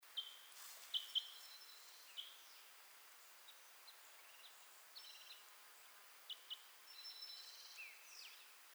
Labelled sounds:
Red Crossbill (Loxia curvirostra)
- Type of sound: flight call
- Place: Barfoot Park, Chiricahua Mountains, Cochise County, Arizona, United States
- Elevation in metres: 2500
- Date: 2012-08-07 09:06
- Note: single bird in flight